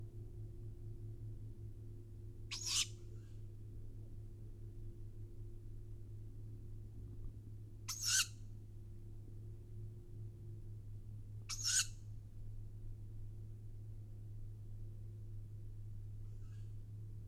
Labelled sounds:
Tawny Owl (Strix aluco)
- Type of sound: call
- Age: juvenile
- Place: Ryedale District (near Helperthorpe), North Yorkshire, England, United Kingdom
- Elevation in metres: 80
- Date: 2012-08-09 22:28
- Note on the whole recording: Tawny owl call ... not filtered ... parabolic ... two fledglings calling ... background noise